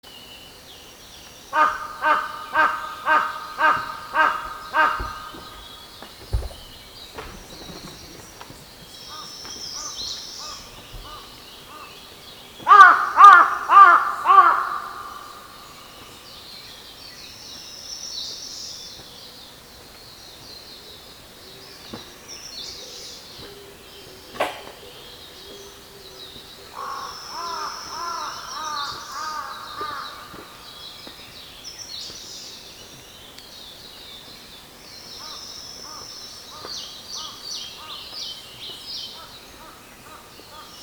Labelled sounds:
Large-billed Crow (Corvus macrorhynchos)
- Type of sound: call
- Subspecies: mandshuricus
- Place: Khasanskiy rayon, Primorskiy kray, Russian Federation
- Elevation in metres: 130
- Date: 2015-05-28 08:30